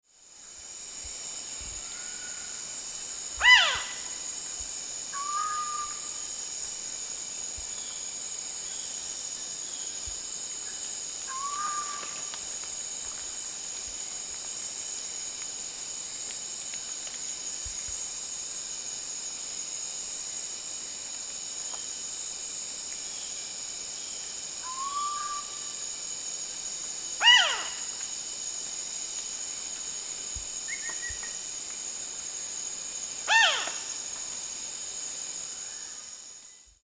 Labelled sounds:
Guianan Cock-of-the-rock (Rupicola rupicola)
- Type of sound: call
- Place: Régina, Montagne tortue, French Guiana
- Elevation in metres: 60
- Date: 2010-09-09
- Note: with an odd call in background, might be an Attila spadiceus